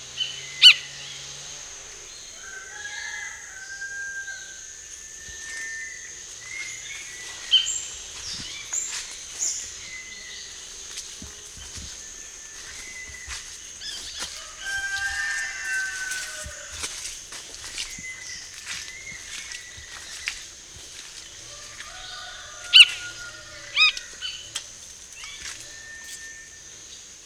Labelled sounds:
Plain-crowned Spinetail (Synallaxis gujanensis)
- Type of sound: song